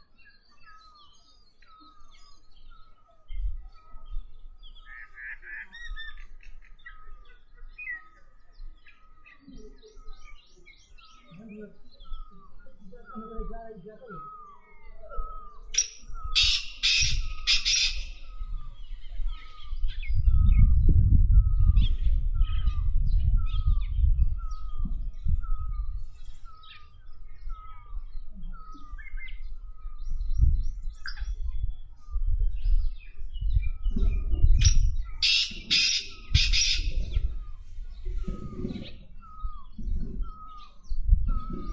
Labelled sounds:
Black Francolin (Francolinus francolinus)
- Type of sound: call